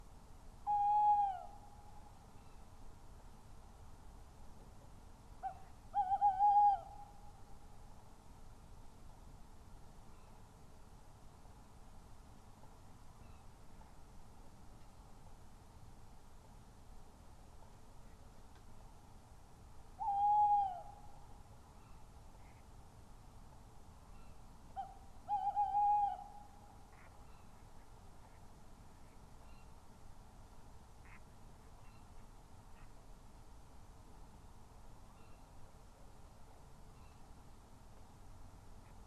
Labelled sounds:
Tawny Owl (Strix aluco)
- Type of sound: call, song
- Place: Jullouville, Manche, Normandie, France
- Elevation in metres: 90
- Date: 2021-03-30 00:00